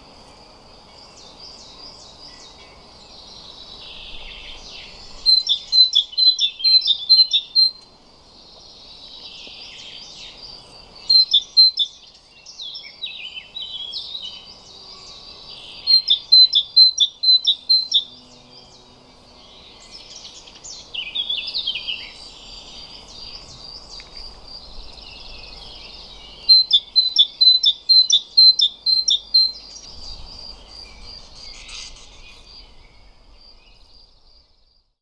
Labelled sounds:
Great Tit (Parus major)
- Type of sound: song